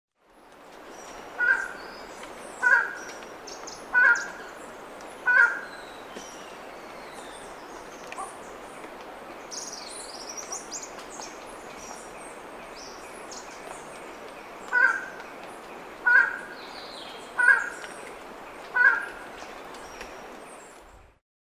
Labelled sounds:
Highland Tinamou (Nothocercus bonapartei)
- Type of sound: call, song
- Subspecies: plumbeiceps
- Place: Napo: 'Cabañas San Isidro', 1-2 km SW Cosanga, Ecuador
- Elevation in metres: 2000